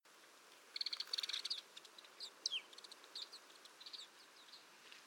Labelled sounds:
Lapland Longspur (Calcarius lapponicus)
- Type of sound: alarm call, flight call
- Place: Vicq-sur-Mer, Manche, Normandie, France
- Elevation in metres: 0
- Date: 2020-10-23 17:30